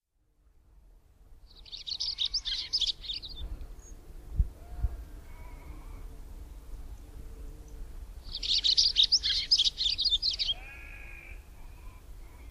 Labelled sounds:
Przevalski's Finch (Urocynchramus pylzowi)
- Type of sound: song
- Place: Hainan, Qinghai, China
- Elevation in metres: 3900
- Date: 2013-06-13 17:00